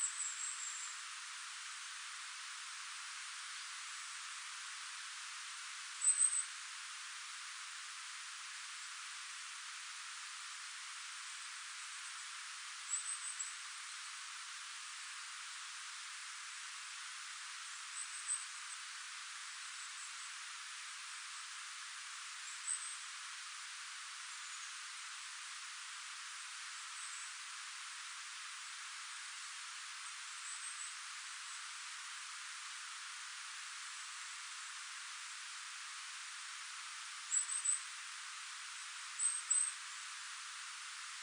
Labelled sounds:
Goldcrest (Regulus regulus)
- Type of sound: call